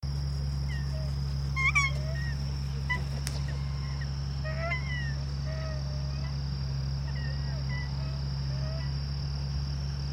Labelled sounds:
Nene (Branta sandvicensis)
- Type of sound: call
- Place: Princeville, Kauai County, Hawaii, United States
- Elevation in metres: 0
- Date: 2015-01-11 10:30
- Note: calls given from pair flying over